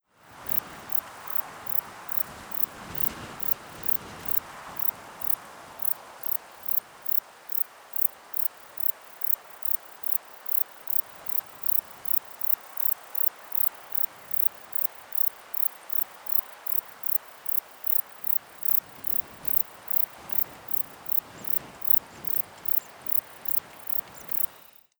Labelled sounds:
Grey Bush-Cricket (Platycleis albopunctata)
- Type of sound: calling song
- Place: Arles, Bouches-du-Rhone, Provence-Alpes-Côte d'Azur, France
- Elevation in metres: 0
- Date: 2016-07-02 17:10